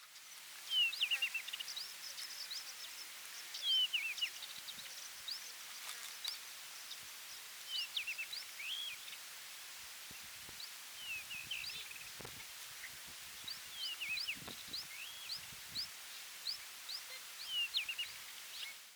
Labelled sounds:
Black Scrub Robin (Cercotrichas podobe)
- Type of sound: song
- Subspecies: podobe
- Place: Les Trois Marigots, Saint-Louis, Senegal
- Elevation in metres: 10
- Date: 2014-05-11 09:00